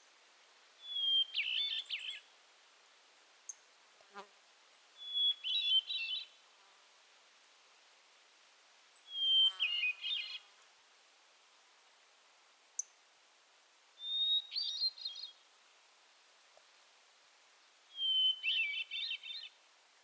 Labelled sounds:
Hermit Thrush (Catharus guttatus)
- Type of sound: song